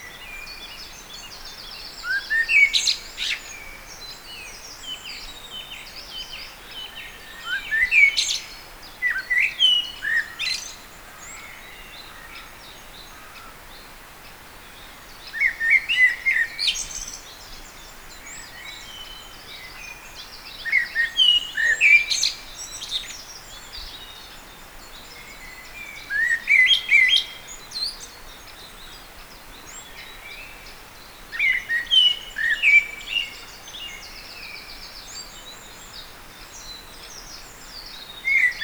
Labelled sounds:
Common Blackbird (Turdus merula)
- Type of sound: song